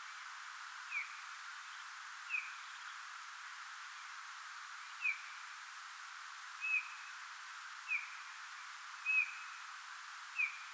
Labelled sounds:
Eurasian Bullfinch (Pyrrhula pyrrhula)